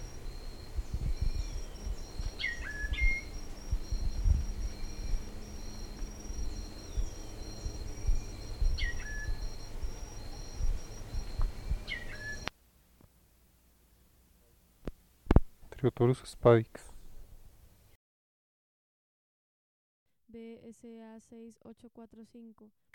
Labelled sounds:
Sooty-headed Wren (Pheugopedius spadix)